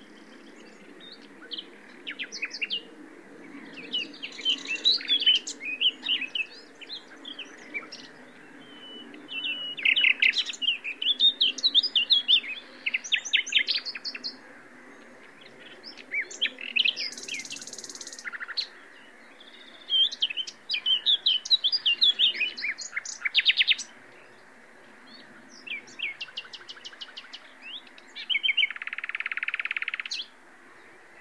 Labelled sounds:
Common Nightingale (Luscinia megarhynchos)
- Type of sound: song